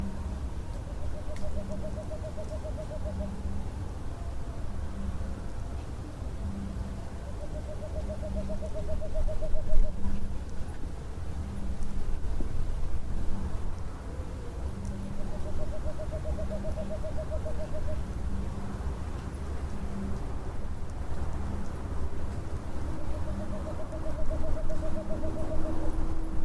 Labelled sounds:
Whiskered Screech Owl (Megascops trichopsis)
- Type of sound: call
- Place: Mexico, Chiapas, San Cristobal de las Casas
- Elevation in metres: 2400
- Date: 2015-02-08 20:00
- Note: a bird calling gently